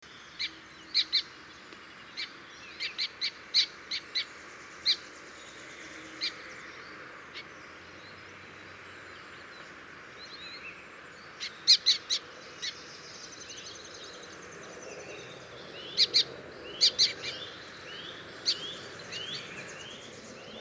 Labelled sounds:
Tibetan Serin (Spinus thibetanus)
- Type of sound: call
- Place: Gonggangling Pass, Jiuzhaigou-Songpan highway, Sichuan, China
- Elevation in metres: 3600
- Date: 2014-06-22 09:30
- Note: From a treetop, then taking away